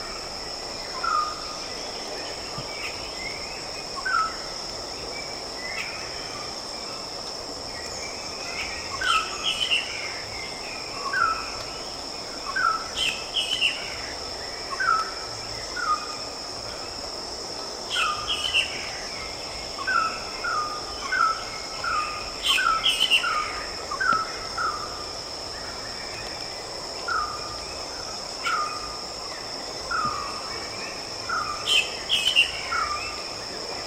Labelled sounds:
Square-tailed Bulbul (Hypsipetes ganeesa)
- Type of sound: call
- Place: Sinharaja Forest Reserve, Sri Lanka
- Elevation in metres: 650
- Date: 2017-03-22 14:30